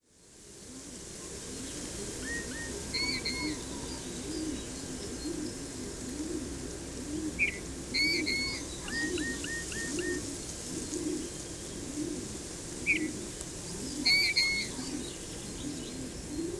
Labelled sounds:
Eurasian Bullfinch (Pyrrhula pyrrhula)
- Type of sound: call, song
- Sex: male
- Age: adult
- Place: Saint-Martin-de-Seignanx, Landes, Nouvelle-Aquitaine, France
- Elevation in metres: 60
- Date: 2021-04-12 13:00